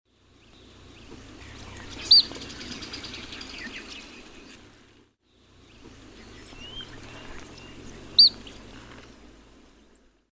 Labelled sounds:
Vermilion Flycatcher (Pyrocephalus obscurus)
- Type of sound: call
- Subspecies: piurae
- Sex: male
- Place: Guayas: "Ecuasal", near Salinas, Santa Elena Peninsula, Ecuador
- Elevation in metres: 10